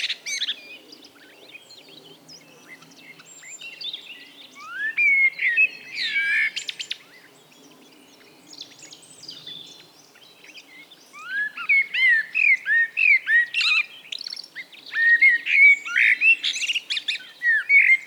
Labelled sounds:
Common Blackbird (Turdus merula)
- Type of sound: song